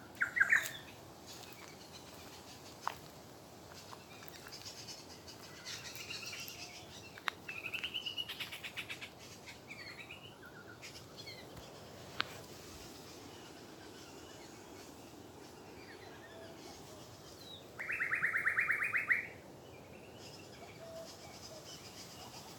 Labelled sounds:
Spangled Drongo (Dicrurus bracteatus)